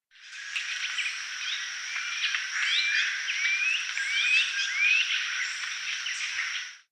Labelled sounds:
Common Scale-backed Antbird (Willisornis poecilinotus)
- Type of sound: song
- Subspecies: griseiventris
- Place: Pantiacolla Lodge, Madre de Dios, Peru
- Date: 2009-07-27 09:30
- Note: ID certainty 50%. (Archiv. tape 545 side A track 60 seq. A)